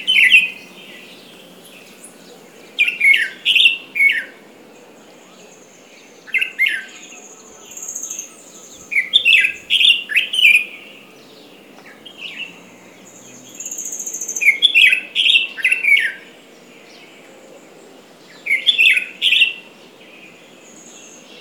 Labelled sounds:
Red-whiskered Bulbul (Pycnonotus jocosus)